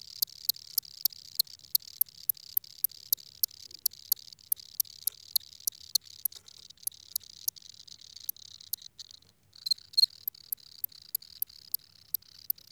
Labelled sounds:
Field Cricket (Gryllus campestris)
- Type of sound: courtship song